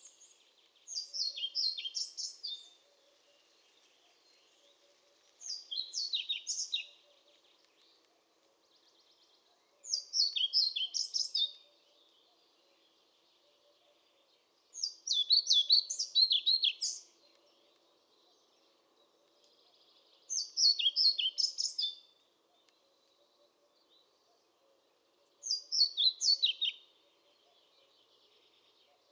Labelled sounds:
European Pied Flycatcher (Ficedula hypoleuca)
- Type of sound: song